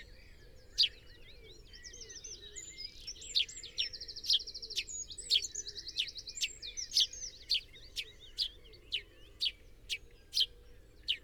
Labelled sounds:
Eurasian Tree Sparrow (Passer montanus)
- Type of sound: call